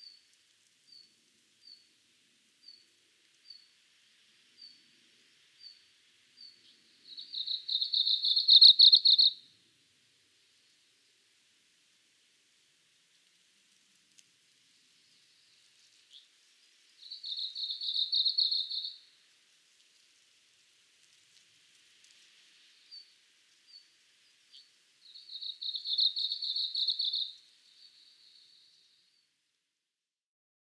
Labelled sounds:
Japanese Leaf Warbler (Phylloscopus xanthodryas)